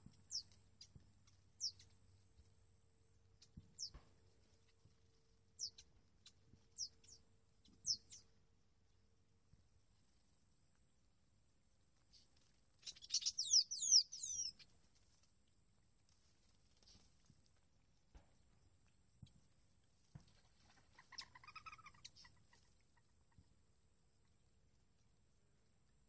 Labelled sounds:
Black-headed Weaver (Ploceus melanocephalus)